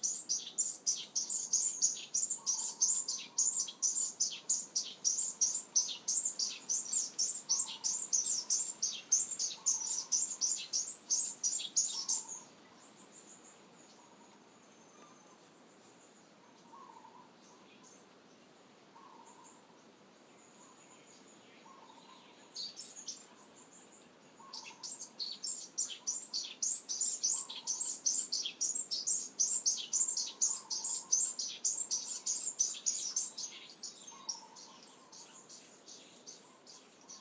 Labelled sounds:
Seychelles Sunbird (Cinnyris dussumieri)
- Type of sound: song